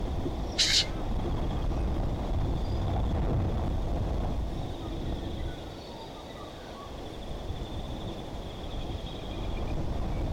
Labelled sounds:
Yellow-billed Spoonbill (Platalea flavipes)
- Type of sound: call, wind, microphone noise
- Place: Epsom, Greater Bendigo City, Victoria, Australia
- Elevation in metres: 180
- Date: 2024-04-02 12:30